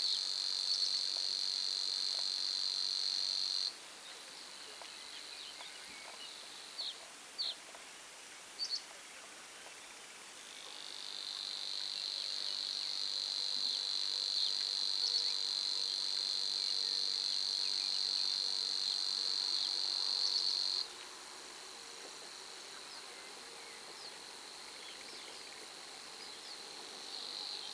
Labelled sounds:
Savi's Warbler (Locustella luscinioides)